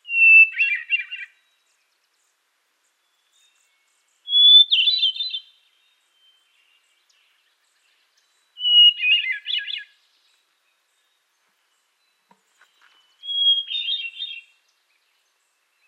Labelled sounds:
Hermit Thrush (Catharus guttatus)
- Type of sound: song